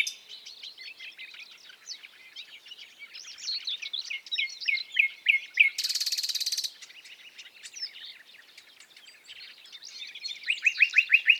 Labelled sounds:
Common Nightingale (Luscinia megarhynchos)
- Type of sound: song